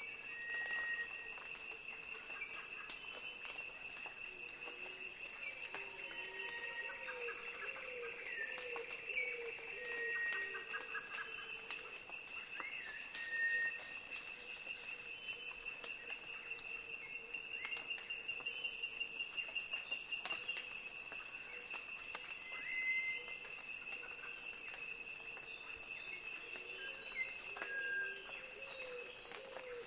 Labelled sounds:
Brown Illadopsis (Illadopsis fulvescens)
- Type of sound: song